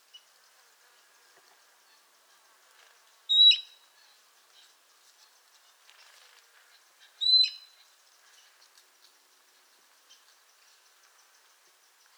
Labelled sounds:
Northern Beardless Tyrannulet (Camptostoma imberbe)
- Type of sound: call